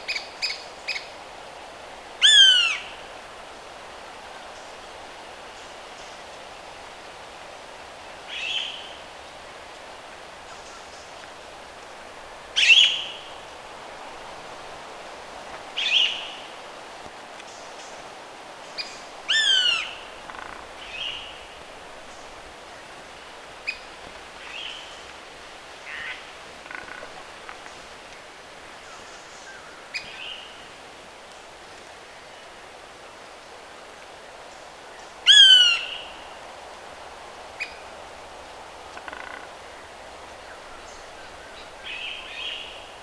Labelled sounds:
Lesser Yellownape (Picus chlorolophus)
- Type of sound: call